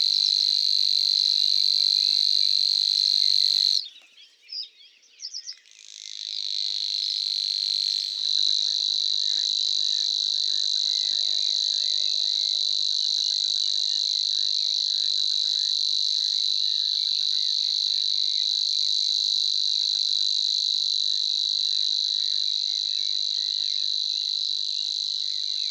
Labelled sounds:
Savi's Warbler (Locustella luscinioides)
- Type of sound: song